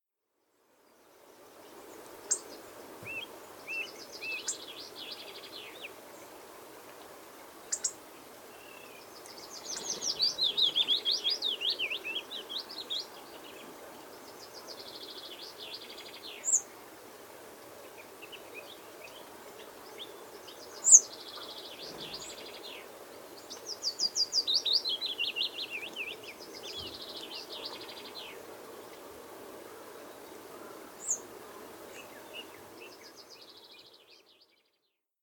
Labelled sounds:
Hawfinch (Coccothraustes coccothraustes)
- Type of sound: call
- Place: Derrynafinnia, County Cork, Ireland
- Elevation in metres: 0
- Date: 2021-06-01 7:00